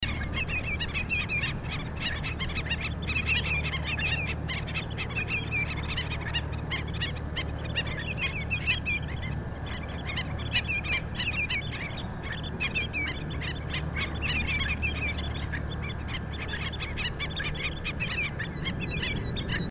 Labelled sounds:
Greater Yellowlegs (Tringa melanoleuca)
- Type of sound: call
- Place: Glendale Recharge Ponds, Maricopa County, Arizona, United States
- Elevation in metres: 320
- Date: 2014-07-16 08:50